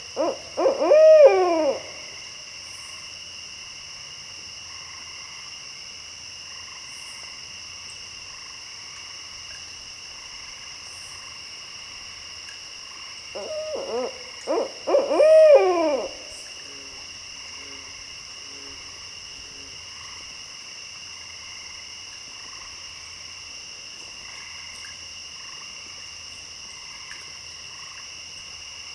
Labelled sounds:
Barred Owl (Strix varia)
- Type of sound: Bull frogs, call, other frogs. canada goose
- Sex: female, male
- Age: adult
- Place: Wyalusing boat ramp (near Prairie du Chien), Crawford County, Wisconsin, United States
- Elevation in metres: 190
- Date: 2017-07-30 21:42
- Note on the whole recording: Riverside lowland deciduous forest in state park boat landing. Male barred owl caterwauls, then responds to distant female barred owls territorial , 2 phrase calls. Owl perched 9 meters elev. in canopy 25 meters from river. Sony ICD-AX412